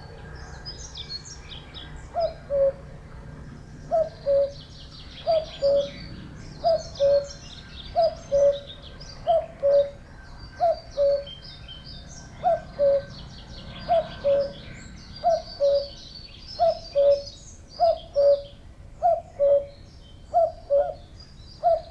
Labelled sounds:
Common Cuckoo (Cuculus canorus)
- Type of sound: song